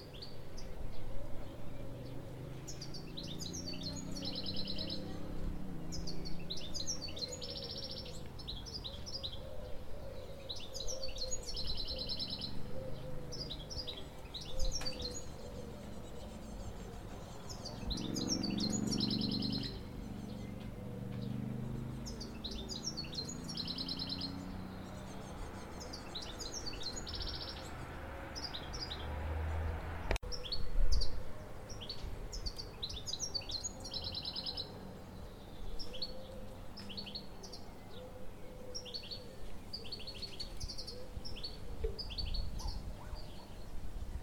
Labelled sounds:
European Goldfinch (Carduelis carduelis)
- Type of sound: song